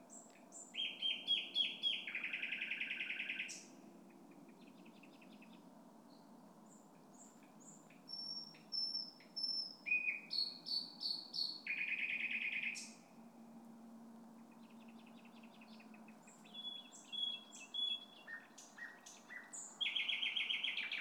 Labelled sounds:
Common Nightingale (Luscinia megarhynchos)
- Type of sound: song